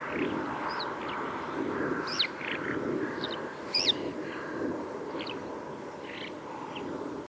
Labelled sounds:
Eurasian Skylark (Alauda arvensis)
- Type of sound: call, flight call
- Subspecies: arvensis
- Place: Starnberg (near Seefeld), Oberbayern, Bayern, Germany
- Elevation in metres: 650
- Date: 2014-10-25